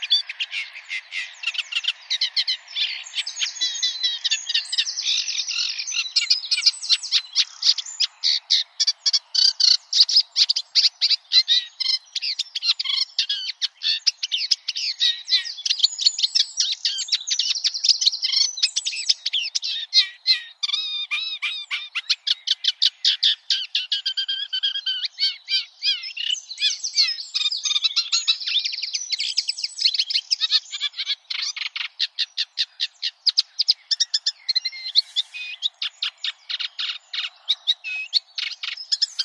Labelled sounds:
Eurasian Reed Warbler (Acrocephalus scirpaceus)
- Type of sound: song